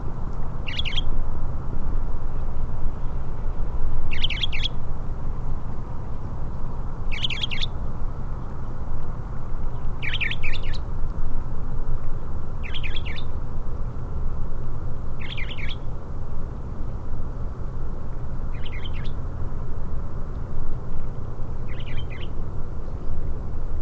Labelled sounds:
Crissal Thrasher (Toxostoma crissale)
- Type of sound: call
- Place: Henderson Bird Viewing Preserve, Henderson, Nevada, United States
- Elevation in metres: 650
- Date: 2007-09-30 09:00